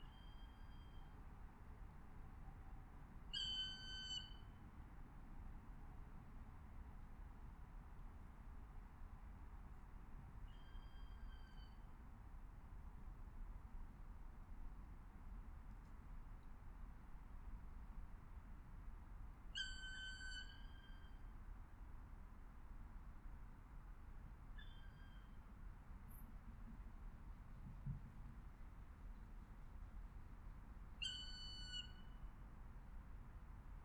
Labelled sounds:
Black Woodpecker (Dryocopus martius)